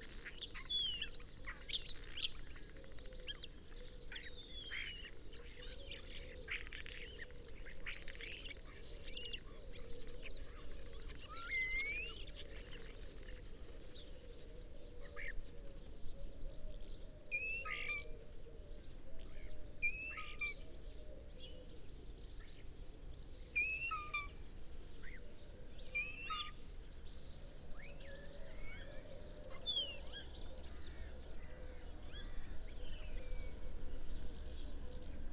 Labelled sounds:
Common Starling (Sturnus vulgaris)
- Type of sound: call